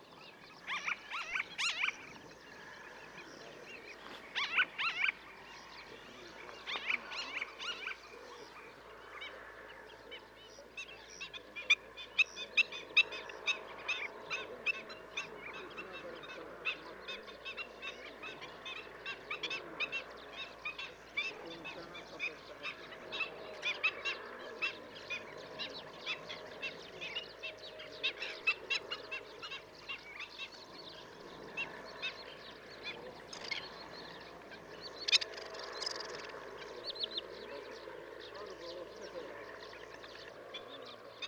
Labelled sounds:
White-tailed Lapwing (Vanellus leucurus)
- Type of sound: call